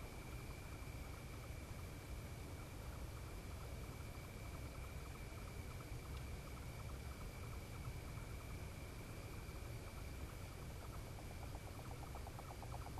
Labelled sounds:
Red-necked Nightjar (Caprimulgus ruficollis)